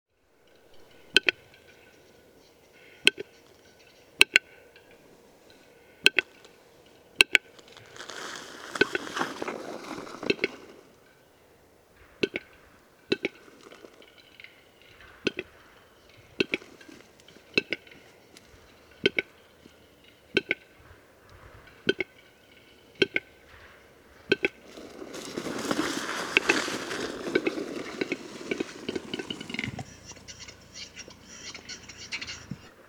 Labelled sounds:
Western Capercaillie (Tetrao urogallus)
- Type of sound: song
- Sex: male
- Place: Yremossen, Hjo, Västergötland, Sweden
- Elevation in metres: 220
- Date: 2014-04-16 00:00
- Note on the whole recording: Displaying